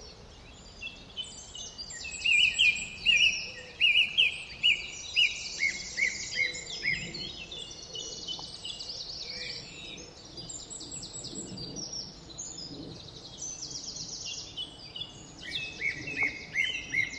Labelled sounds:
Song Thrush (Turdus philomelos)
- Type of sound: song